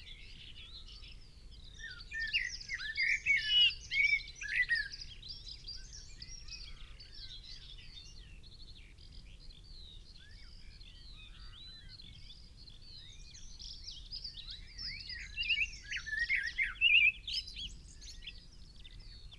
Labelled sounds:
Common Blackbird (Turdus merula)